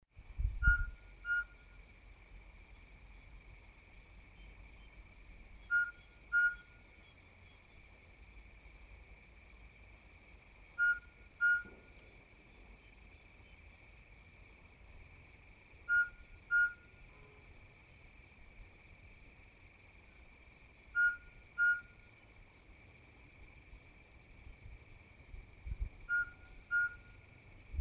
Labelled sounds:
Mountain Scops Owl (Otus spilocephalus)
- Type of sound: call, song
- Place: sattal uttrakhand, India
- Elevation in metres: 1300
- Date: 2017-10-30 19:08